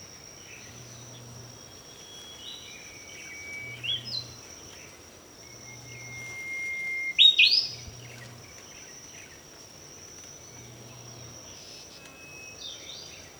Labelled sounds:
Brown-flanked Bush Warbler (Horornis fortipes)
- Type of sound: song